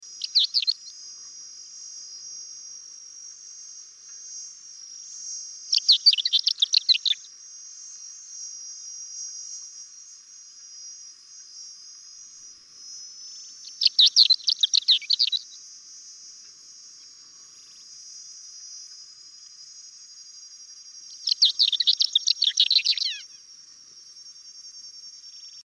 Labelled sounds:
Fawn-colored Lark (Calendulauda africanoides)
- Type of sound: Song
- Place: Witsand, South Africa
- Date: 2006-12-22